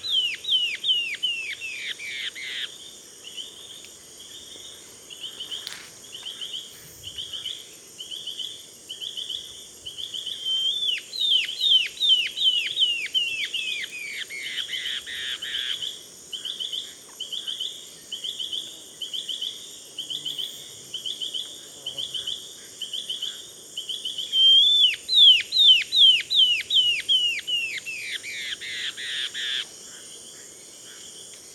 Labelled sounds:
White-breasted Antbird (Rhegmatorhina hoffmannsi)
- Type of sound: song